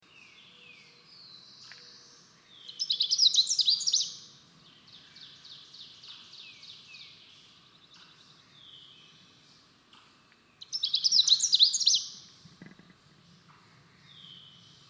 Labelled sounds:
Canada Warbler (Cardellina canadensis)
- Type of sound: song
- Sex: male
- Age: adult
- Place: Lancy Brook Wetlands Brookline / Mason, Hillsborough County, New Hampshire, United States
- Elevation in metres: 110
- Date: 2020-05-17 09:30